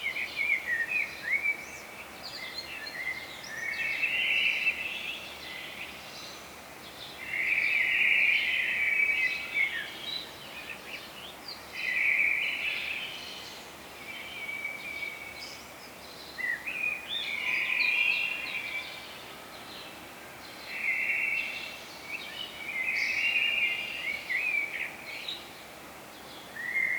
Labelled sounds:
Common Blackbird (Turdus merula)
- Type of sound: song